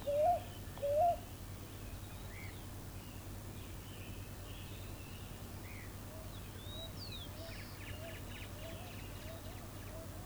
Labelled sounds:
Picui Ground Dove (Columbina picui)
- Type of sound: call